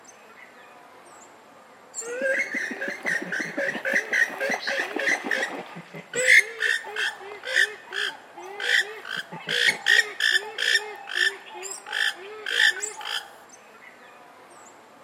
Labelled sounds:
African Swamphen (Porphyrio madagascariensis)
- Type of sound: call
- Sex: female, male
- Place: Port Alfred, Western District, Eastern Cape, South Africa
- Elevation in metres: 260
- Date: 2019-04-13 11:00
- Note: Two birds heard calling in thick reeds in the middle of a large dam in autumn